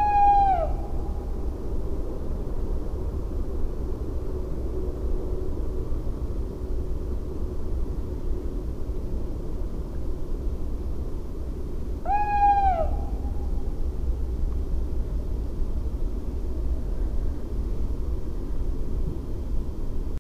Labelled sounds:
Tawny Owl (Strix aluco)
- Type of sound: song